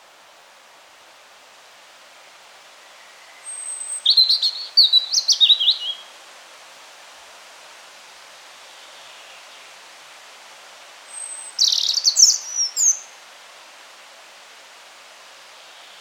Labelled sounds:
European Robin (Erithacus rubecula)
- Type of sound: song